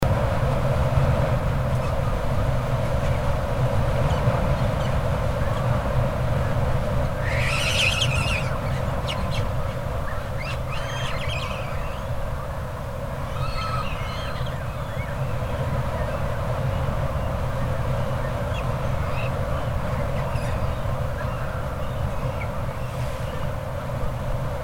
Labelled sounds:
Red-legged Cormorant (Poikilocarbo gaimardi)
- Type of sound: call
- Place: Alrededores de Puerto Deseado, Santa Cruz, Argentina
- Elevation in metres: 20
- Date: 2010-12-04 18:00
- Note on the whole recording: Nesting